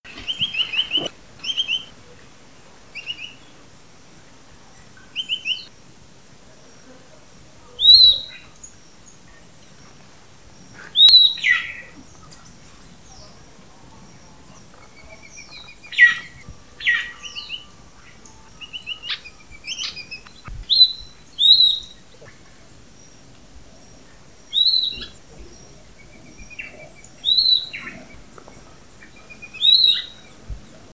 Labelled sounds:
Piratic Flycatcher (Legatus leucophaius)
- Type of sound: call, song
- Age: adult
- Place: Folha Seca, Ubatuba, São Paulo, Brazil
- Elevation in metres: 120
- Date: 2021-09-26 14:34